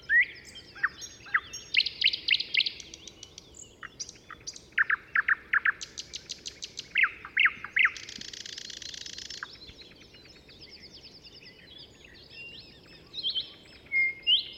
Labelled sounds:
Thrush Nightingale (Luscinia luscinia)
- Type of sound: song